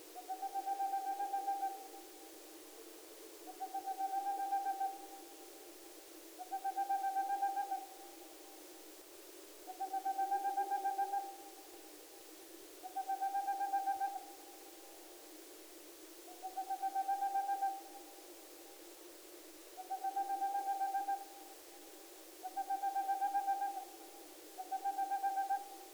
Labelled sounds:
Boreal Owl (Aegolius funereus)
- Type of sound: song